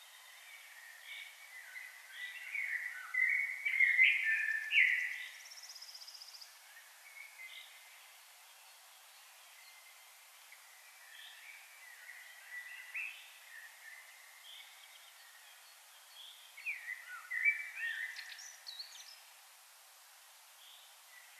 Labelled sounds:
Common Blackbird (Turdus merula)
- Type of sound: song